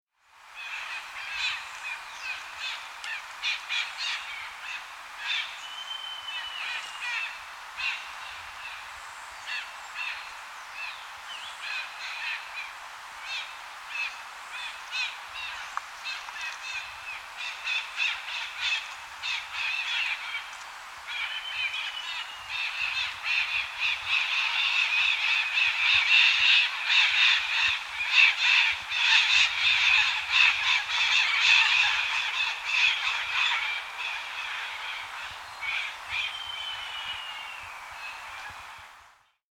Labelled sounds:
Golden-plumed Parakeet (Leptosittaca branickii)
- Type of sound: call, call flight
- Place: R.N. Rio Blanco, Caldas, Colombia
- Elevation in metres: 2600
- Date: 2009-12-29 16:00